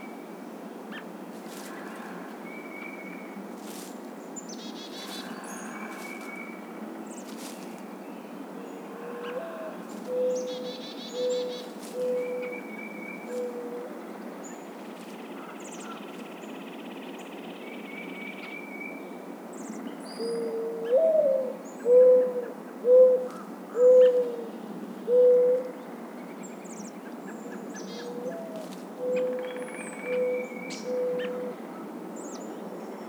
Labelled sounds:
Mourning Dove (Zenaida macroura)
- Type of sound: song